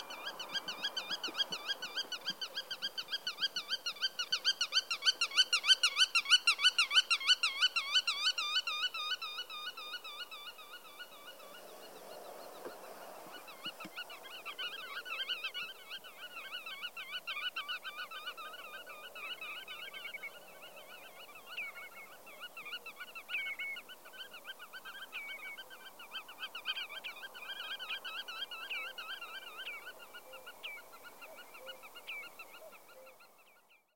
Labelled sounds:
Black-tailed Godwit (Limosa limosa)
- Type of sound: call